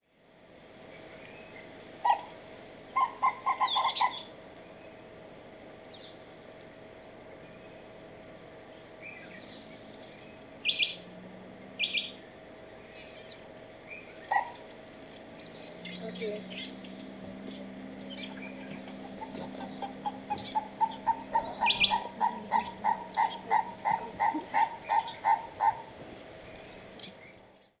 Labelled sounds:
Purple-crested Turaco (Gallirex porphyreolophus)
- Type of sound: call
- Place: Hluhluwe-iMfolozi Park, South Africa
- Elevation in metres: 120
- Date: 2017-03-09 09:31
- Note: Hluhluwe-Umfolozi Game Reserve Nzimane River. Background species?